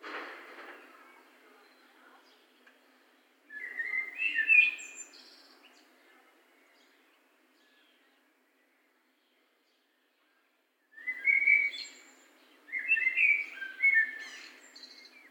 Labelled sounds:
Common Blackbird (Turdus merula)
- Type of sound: song